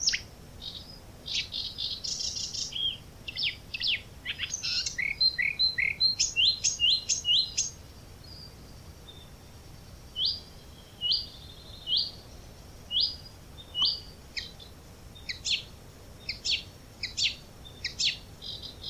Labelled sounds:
Marsh Warbler (Acrocephalus palustris)
- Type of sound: song